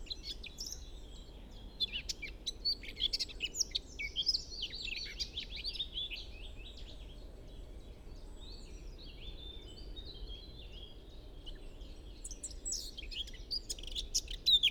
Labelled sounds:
Eurasian Blackcap (Sylvia atricapilla)
- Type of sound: song